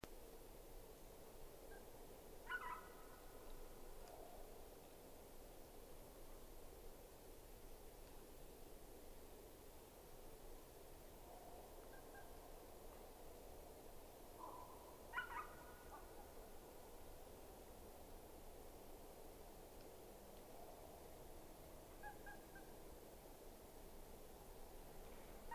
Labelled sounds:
Greater White-fronted Goose (Anser albifrons)
- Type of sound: nocturnal flight call
- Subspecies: albifrons
- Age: adult
- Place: Leoncin, Poland
- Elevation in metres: 70
- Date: 2020-03-18 01:00